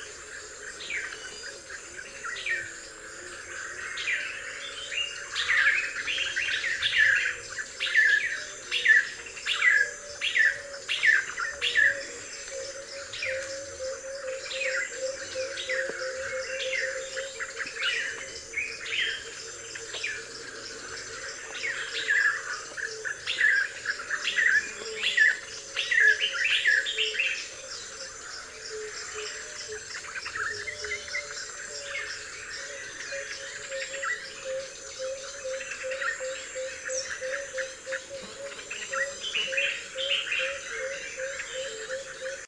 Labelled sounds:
Grey-headed Bristlebill (Bleda canicapillus)
- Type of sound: song